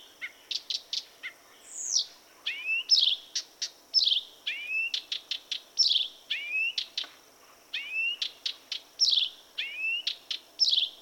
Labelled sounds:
Blyth's Reed Warbler (Acrocephalus dumetorum)